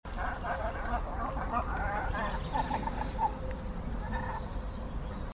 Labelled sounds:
Great Cormorant (Phalacrocorax carbo)
- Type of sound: call
- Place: Margem do Rio Minho, Vila Nova de Cerveira, Viana do Castelo, Portugal
- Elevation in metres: 0
- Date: 2022-06-18 11:49